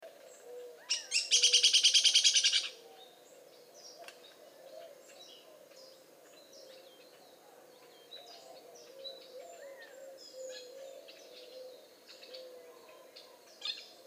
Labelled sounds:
Ladder-backed Woodpecker (Dryobates scalaris)
- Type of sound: call, drumming
- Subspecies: cactophilus
- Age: adult
- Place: Zona de Restauración Laguna Grande, Baja California, Mexico
- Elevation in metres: 10
- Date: 2021-05-15 05:51
- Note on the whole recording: whinny at start and end, widely-spaced drums in between, not all the same bird